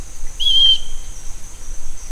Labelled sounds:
Tawny-faced Gnatwren (Microbates cinereiventris)
- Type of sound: song
- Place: Pipeline Road, Soberania National Park, Panama
- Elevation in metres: 70
- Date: 2018-10-17 08:31